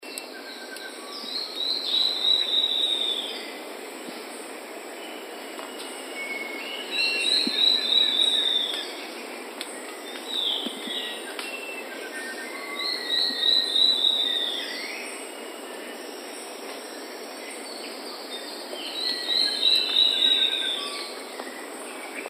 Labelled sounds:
Dusky Leaftosser (Sclerurus obscurior)
- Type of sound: song
- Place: Pousada Rio Azul, PA, Brazil
- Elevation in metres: 230
- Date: 2007-10-05 07:20